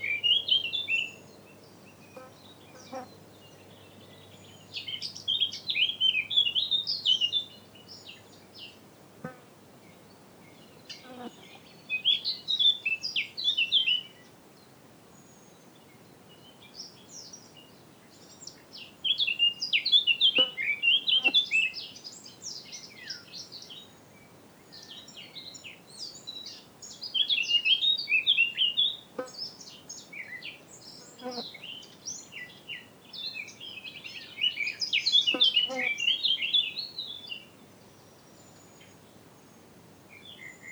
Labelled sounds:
Eurasian Blackcap (Sylvia atricapilla)
- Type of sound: song